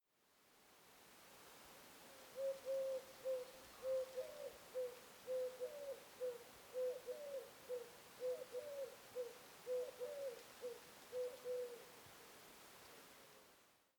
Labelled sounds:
Eurasian Collared Dove (Streptopelia decaocto)
- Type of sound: song
- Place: Panazol, Haute-Vienne, Nouvelle-Aquitaine, France
- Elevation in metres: 300
- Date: 2020-03-20 14:20